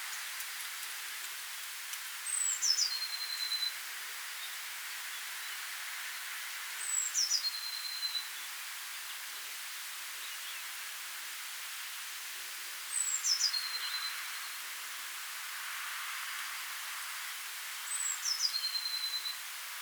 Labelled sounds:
Eurasian Blue Tit (Cyanistes caeruleus)
- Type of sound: song